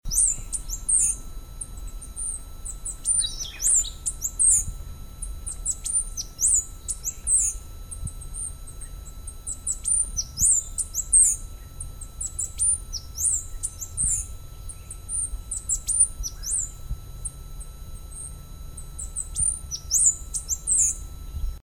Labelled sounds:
Green-striped Brushfinch (Arremon virenticeps)
- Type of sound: song
- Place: Coajumulco, Morelos, Mexico
- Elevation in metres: 2600
- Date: 1999-07-16 8:30